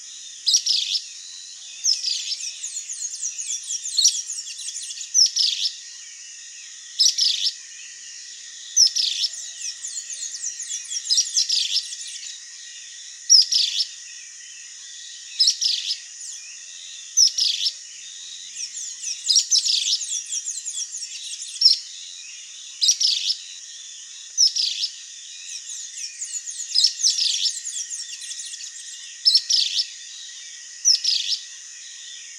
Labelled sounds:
Social Flycatcher (Myiozetetes similis)
- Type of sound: dawn song